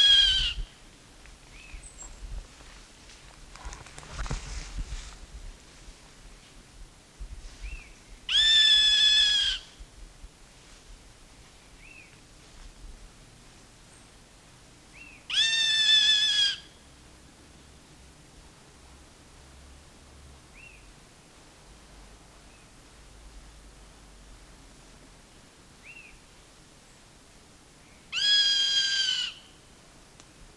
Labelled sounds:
White-throated Hawk (Buteo albigula)
- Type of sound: call